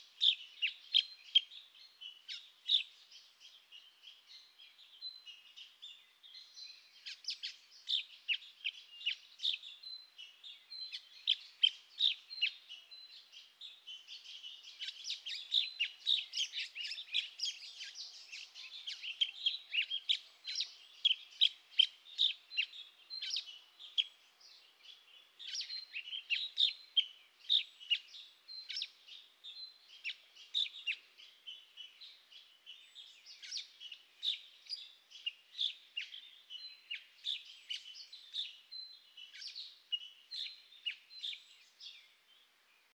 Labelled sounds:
Black Bulbul (Hypsipetes leucocephalus)